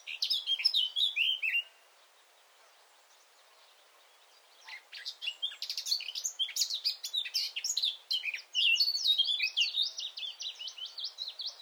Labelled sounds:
Eurasian Blackcap (Sylvia atricapilla)
- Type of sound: song